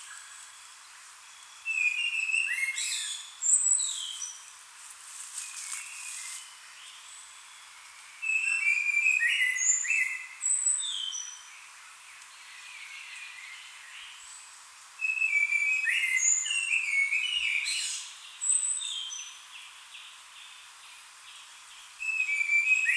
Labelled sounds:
Orange Ground Thrush (Geokichla gurneyi)
- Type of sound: song
- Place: Mount Kenya Forest (near Kimunye), Mount Kenya Forest, Kirinyaga County, Kenya
- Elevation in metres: 1900
- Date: 2022-04-17 08:30